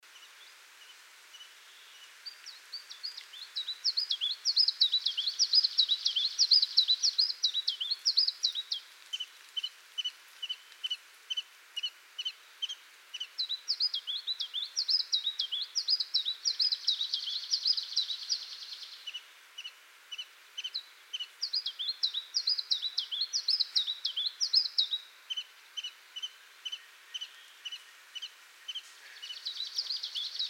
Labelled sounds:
Common Chiffchaff (Phylloscopus collybita)
- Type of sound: song
- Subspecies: tristis
- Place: Mal. Emel, R. Podcherem, rayon Vuktyl, Komi, Russian Federation
- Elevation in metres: 280
- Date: 2004-06-21 08:00
- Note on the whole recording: Old growth conifer forest. True tristis song in this area, the mixed singing zone lies to the west